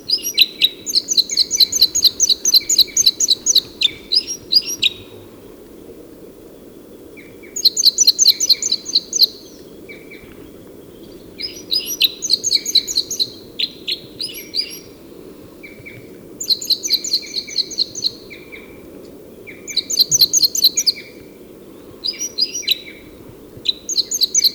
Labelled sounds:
Parrot Crossbill (Loxia pytyopsittacus)